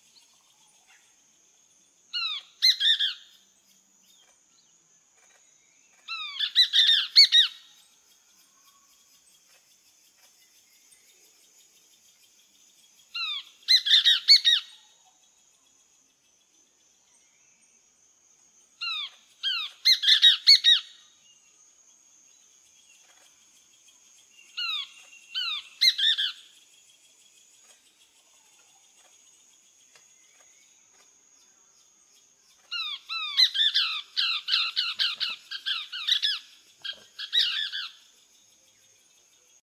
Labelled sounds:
Dusky-chested Flycatcher (Myiozetetes luteiventris)